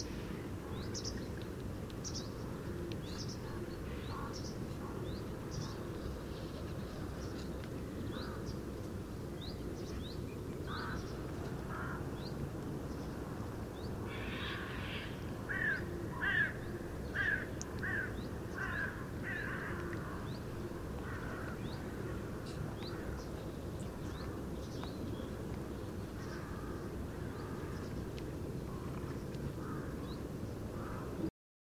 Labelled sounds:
Carrion Crow (Corvus corone)
- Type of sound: call